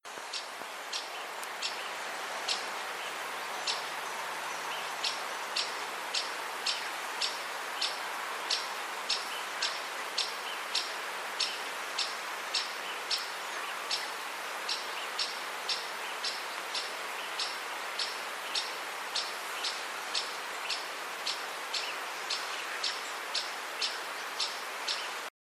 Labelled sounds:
Great Spotted Woodpecker (Dendrocopos major)
- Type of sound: call
- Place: Ristolas, Hautes-Alpes, Provence-Alpes-Côte d'Azur, France
- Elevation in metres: 1700
- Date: 2020-08-12 09:00